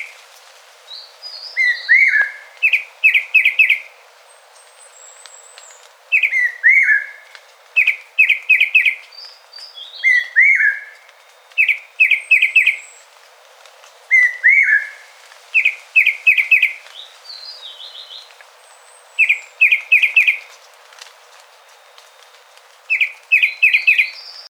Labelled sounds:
Blyth's Shrike-babbler (Pteruthius aeralatus)
- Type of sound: song